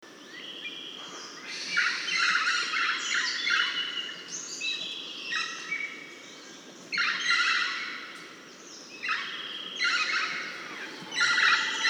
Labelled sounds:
Great Slaty Woodpecker (Mulleripicus pulverulentus)
- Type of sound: call
- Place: Hornbill camp, Namdapha NP, Arunachal Pradesh, India
- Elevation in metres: 650
- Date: 2017-03-17 08:00
- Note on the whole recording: Male and female interacting. They moved fast close to each other high in trees and continued this for several minutes